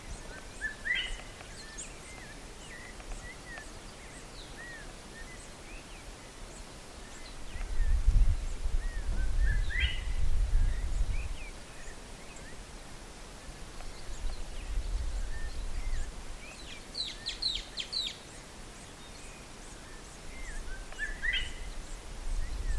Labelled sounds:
Spot-bellied Bobwhite (Colinus leucopogon)
- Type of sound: song
- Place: Finca Ardea Alba Robles, Jinotega, Nicaragua
- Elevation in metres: 950
- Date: 2015-06-09 08:00
- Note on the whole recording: Open area with scattered trees, grassland, a lake near by